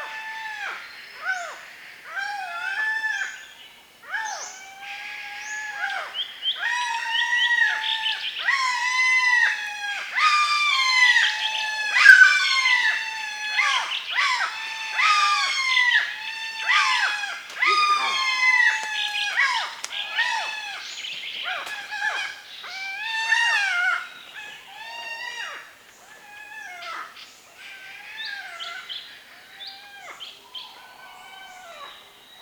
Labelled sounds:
Lesser Fish Eagle (Haliaeetus humilis)
- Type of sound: call